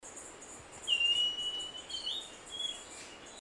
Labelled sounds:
Northern Schiffornis (Schiffornis veraepacis)
- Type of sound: call
- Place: Fortuna Forest Reserve, Chiriquí, Panama
- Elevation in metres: 1100
- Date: 2011-02-19
- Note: ssp dumicola